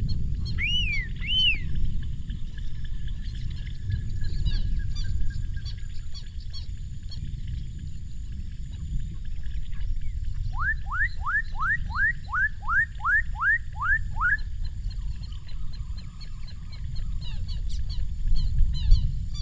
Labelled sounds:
Black-capped Donacobius (Donacobius atricapilla)